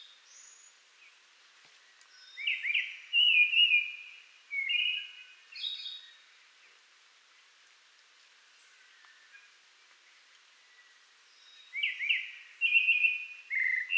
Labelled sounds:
White-throated Thrush (Turdus assimilis)
- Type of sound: song